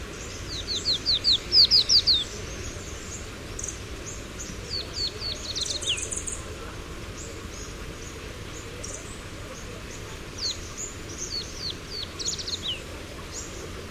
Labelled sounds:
Seychelles White-eye (Zosterops modestus)
- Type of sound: call
- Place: Grand Anse Mahe, Seychelles
- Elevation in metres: 480
- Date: 2017-10-22 07:30